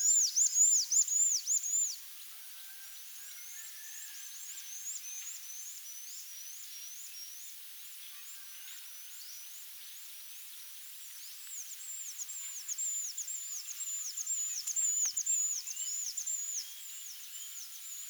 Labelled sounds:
Indochinese Bush Lark (Mirafra erythrocephala)
- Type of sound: song